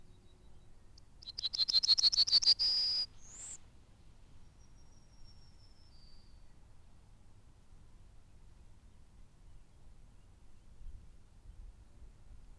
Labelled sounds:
Corn Bunting (Emberiza calandra)
- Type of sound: imitation, song
- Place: Slag heap of Buštěhrad, Kladno District, Central Bohemian Region, Czech Republic
- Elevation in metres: 360
- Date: 2012-04-26 11:00
- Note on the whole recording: An aberrant Corn bunting that imitated Yellowhammer. In this recording, a real Yellowhammer can be heard in the background. An article about this bird is to appear in Sylvia, the Journal of the Czech Society for Ornithology